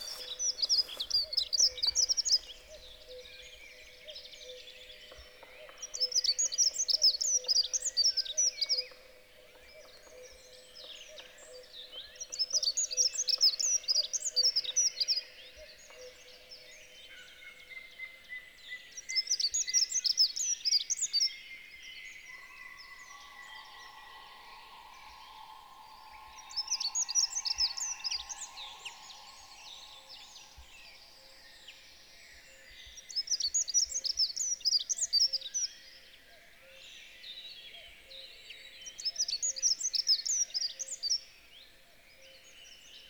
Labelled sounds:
Dunnock (Prunella modularis)
- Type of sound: song
- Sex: male
- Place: Augustów Forest, Poland
- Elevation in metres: 140
- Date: 2016-05-01 08:00